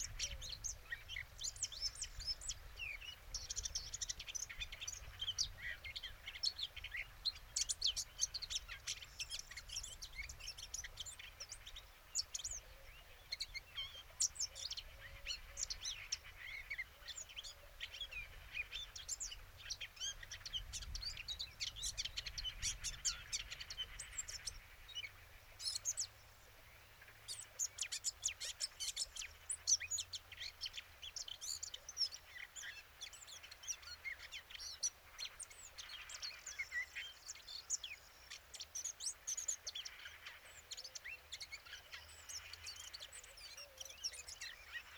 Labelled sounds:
Eurasian Blackcap (Sylvia atricapilla)
- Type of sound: song